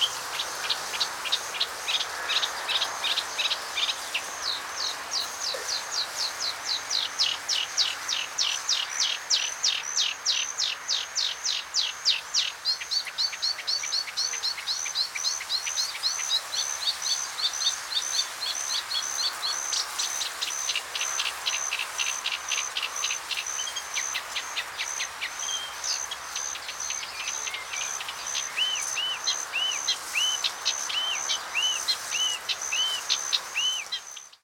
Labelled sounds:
African Reed Warbler (Acrocephalus baeticatus)
- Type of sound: song